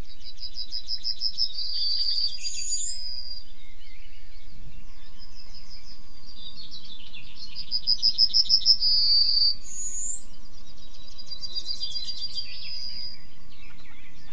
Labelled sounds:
Yellowhammer (Emberiza citrinella)
- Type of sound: song